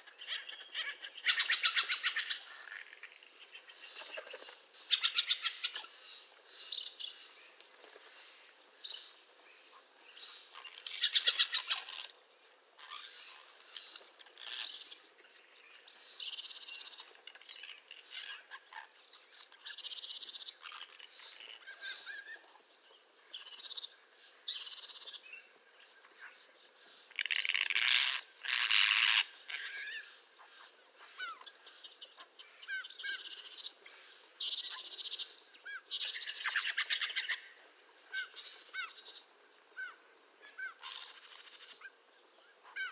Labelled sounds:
Steller's Jay (Cyanocitta stelleri)
- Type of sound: call